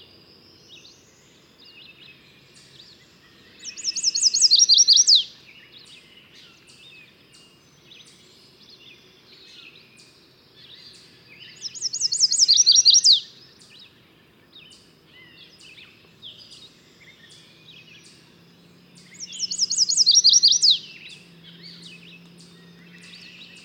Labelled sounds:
Chestnut-sided Warbler (Setophaga pensylvanica)
- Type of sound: song